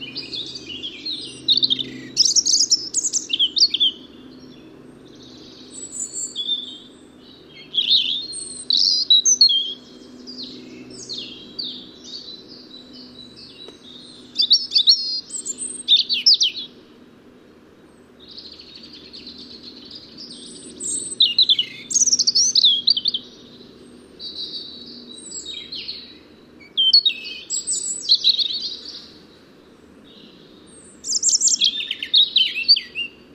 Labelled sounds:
European Robin (Erithacus rubecula)
- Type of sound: song